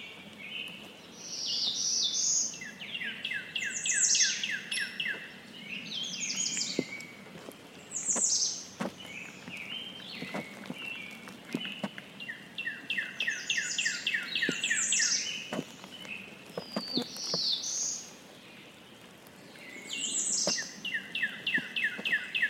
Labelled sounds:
American Redstart (Setophaga ruticilla)